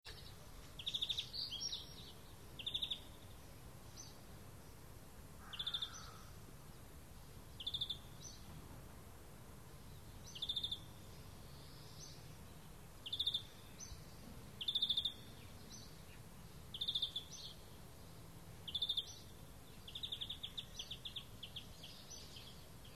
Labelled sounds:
European Greenfinch (Chloris chloris)
- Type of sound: call
- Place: la Motte d'Aveillans, France
- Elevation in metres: 870
- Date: 2010-03-01 9:00